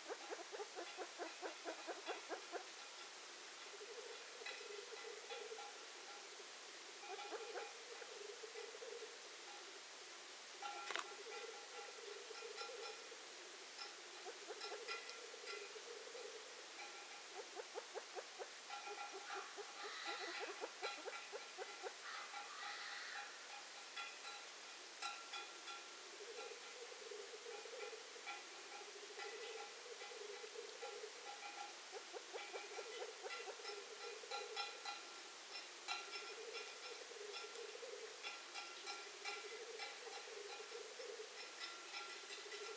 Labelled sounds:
Black Grouse (Lyrurus tetrix)